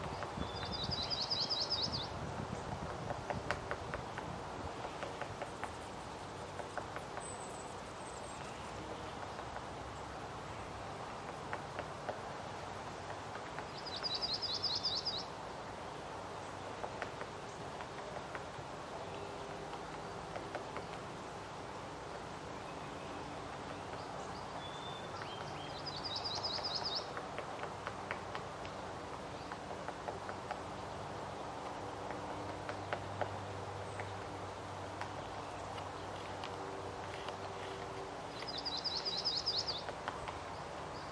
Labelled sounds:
Audubon's Warbler (Setophaga auduboni)
- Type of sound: song
- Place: Swan Lake, Victoria, Canada
- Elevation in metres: 10
- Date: 2022-04-14 15:00